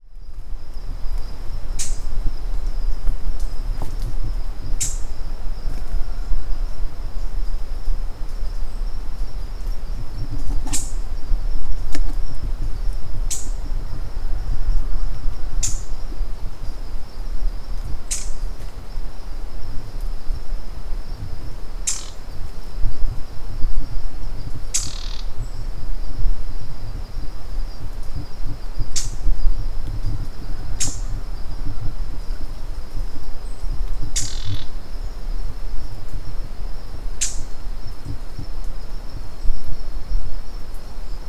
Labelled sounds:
Rufous-capped Spinetail (Synallaxis ruficapilla)
- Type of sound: alarm call, call
- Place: Candelaria, Misiónes, Argentina
- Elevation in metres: 180
- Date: 2015-05-30 11:00
- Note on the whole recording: Estrato bajo, un individuo vocalizando notas y llamado o alarma. Vegetación cerrada, borde de sendero. Parque Provincial Profundidad. Misiones, arg